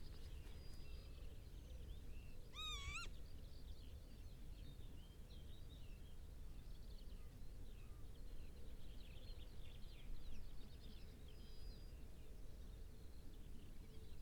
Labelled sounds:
Northern Lapwing (Vanellus vanellus)
- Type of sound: call
- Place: Ryedale District (near West Heslerton), North Yorkshire, England, United Kingdom
- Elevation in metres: 170
- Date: 2016-07-07 05:13